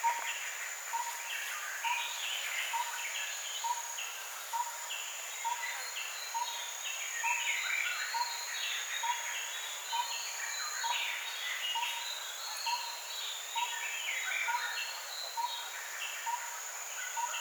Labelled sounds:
Red-rumped Tinkerbird (Pogoniulus atroflavus)
- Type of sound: call
- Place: Semuliki Forest NP, Uganda
- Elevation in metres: 700
- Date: 2018-08-03 09:30
- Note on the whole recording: Single individual calling from evergreen forest, perched about 20 meters high in tall tree